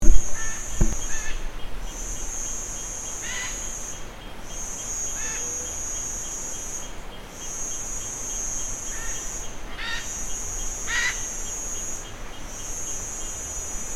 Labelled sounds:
Military Macaw (Ara militaris)
- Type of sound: song
- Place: Santa Fé de Antioquia, Antioquia, Colombia
- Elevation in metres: 700
- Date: 2017-06-23 17:00
- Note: Group heard flying over the canopy , not seen, unknown number of individuals. Recording distance was at best 50 meters or more. Cut was amplified